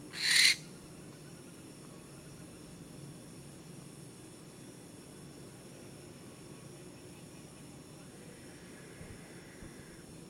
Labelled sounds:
American Barn Owl (Tyto furcata)